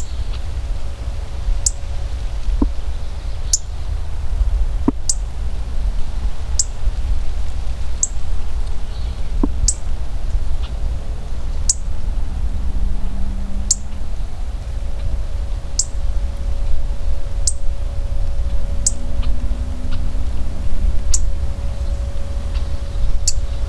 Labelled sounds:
Common Yellowthroat (Geothlypis trichas)
- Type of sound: call